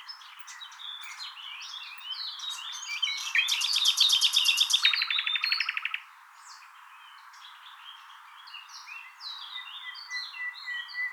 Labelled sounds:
Common Nightingale (Luscinia megarhynchos)
- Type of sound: song